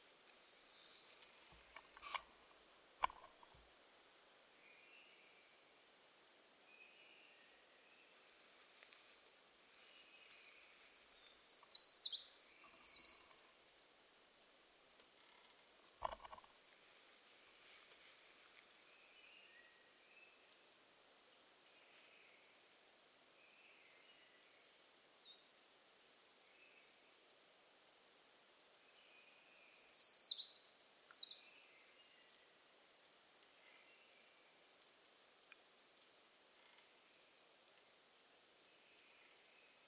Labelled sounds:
Eurasian Treecreeper (Certhia familiaris)
- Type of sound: song